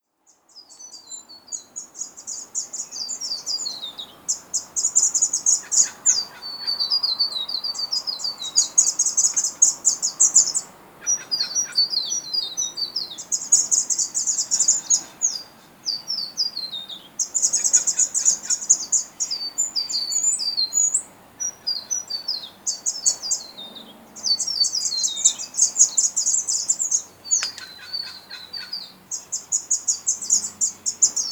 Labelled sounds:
Scarlet Myzomela (Myzomela sanguinolenta)
- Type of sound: call, song
- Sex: female, male
- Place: Bega NSW, Australia
- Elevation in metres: 45
- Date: 2017-10-30 05:30